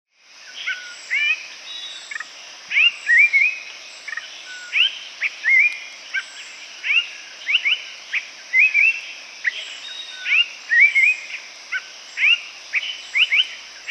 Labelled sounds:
Yellow-browed Bulbul (Acritillas indica)
- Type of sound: song
- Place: Kudawa area, Sri Lanka
- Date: 2016-04-01 6:00